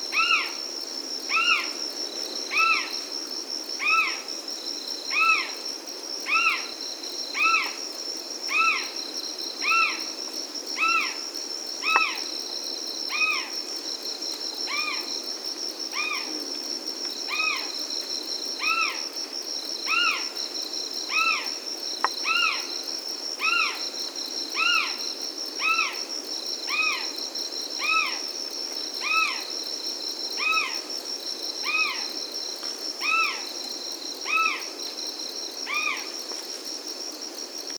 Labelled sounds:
Hodgson's Frogmouth (Batrachostomus hodgsoni)
- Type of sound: call